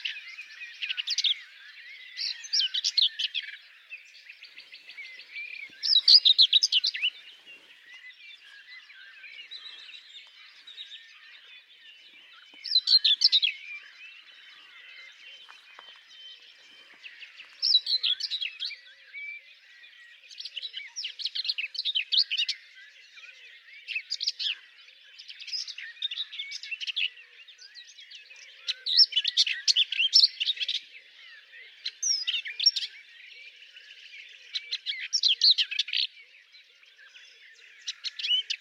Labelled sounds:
Common Whitethroat (Curruca communis)
- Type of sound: song